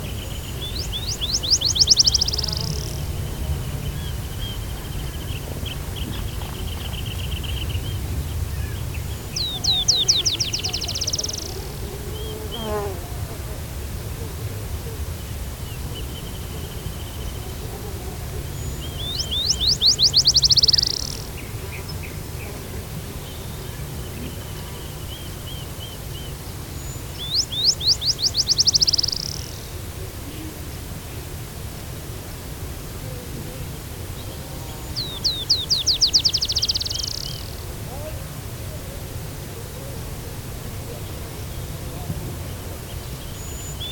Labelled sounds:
Black-chinned Sparrow (Spizella atrogularis)
- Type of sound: song
- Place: Glendora Ridge Road mile7.85, San Gabriel Mountains, Los Angeles County, California, United States
- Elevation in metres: 1300
- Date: 2018-06-08 10:41
- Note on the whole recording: Recorded in chaparral on a south-facing slope. Equipment: Sony PCM-M10, a Sennheiser ME62, and a Telinga 22 inch parabolic dish. Edits: trimmed and normalized to -3 dB